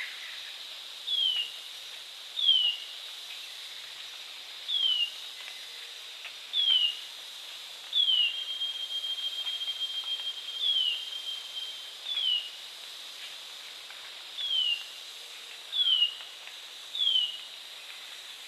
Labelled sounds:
Alagoas Antwren (Myrmotherula snowi)
- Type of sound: song